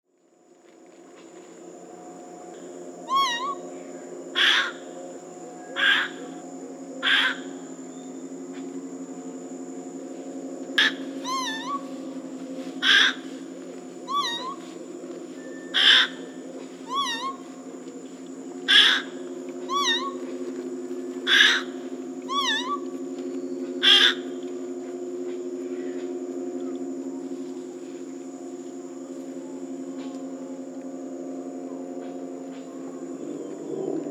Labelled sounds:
New Guinea Friarbird (Philemon novaeguineae)
- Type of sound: call
- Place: Waigeo, Raja Ampat Islands, West Papua, Indonesia
- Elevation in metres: 750
- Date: 2014-12-28 08:47